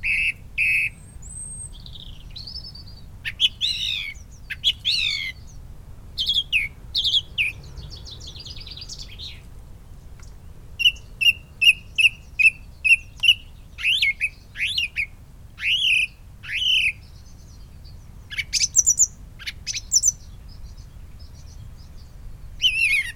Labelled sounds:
Common Chaffinch (Fringilla coelebs)
- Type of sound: song